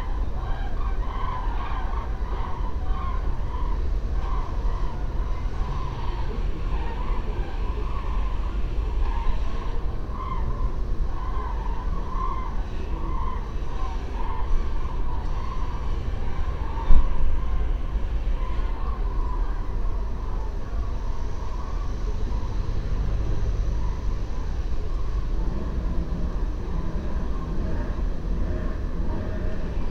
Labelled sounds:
Common Crane (Grus grus)